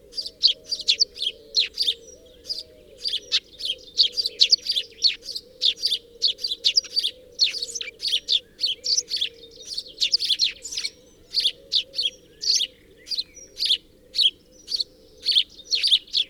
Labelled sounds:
Eurasian Tree Sparrow (Passer montanus)
- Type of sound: call